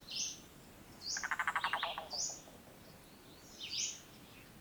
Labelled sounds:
Dark-billed Cuckoo (Coccyzus melacoryphus)
- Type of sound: call
- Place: Joinville, Santa Catarina, Brazil
- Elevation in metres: 20
- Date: 2016-11-01 07:05